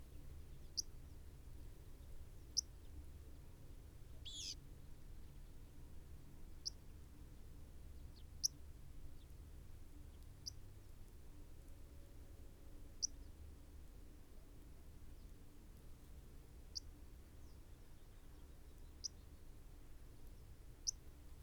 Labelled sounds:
Corn Bunting (Emberiza calandra)
- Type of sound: call
- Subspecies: calandra
- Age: adult
- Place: Ryedale District (near West Lutton), North Yorkshire, England, United Kingdom
- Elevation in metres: 110
- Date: 2021-07-25 07:49